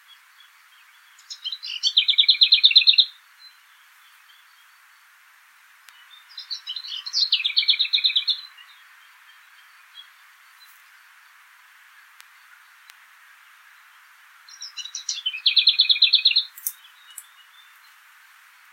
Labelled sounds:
Lesser Whitethroat (Curruca curruca)
- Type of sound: song
- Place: Motorfahrzeug-Prüfstation (near Basel), Basel-Stadt, Basel City, Switzerland
- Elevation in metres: 320
- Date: 2022-05-01 11:30